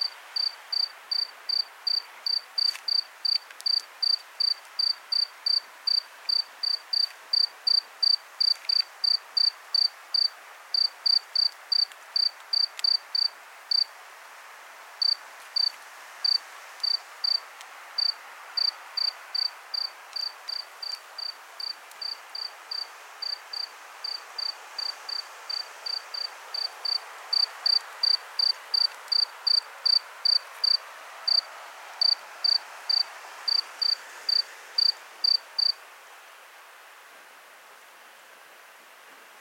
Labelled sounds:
Two-spotted Cricket (Gryllus bimaculatus)
- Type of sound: courtship song